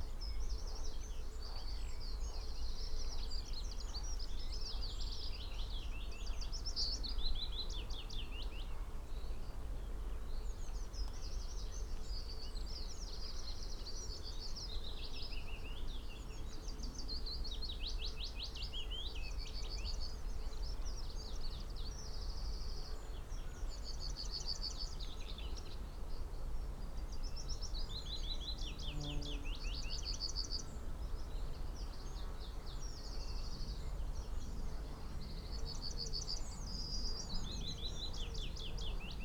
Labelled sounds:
Eurasian Blackcap (Sylvia atricapilla)
- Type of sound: song